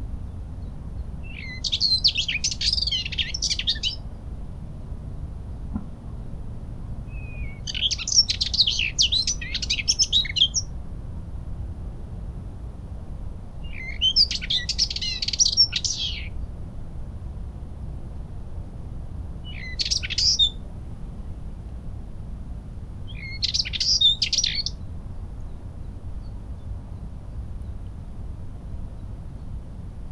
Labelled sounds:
Eastern Subalpine Warbler (Curruca cantillans)
- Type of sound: song